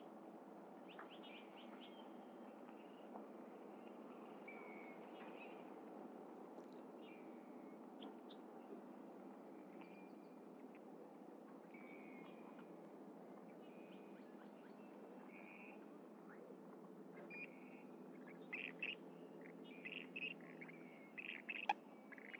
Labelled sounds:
Western Grebe (Aechmophorus occidentalis)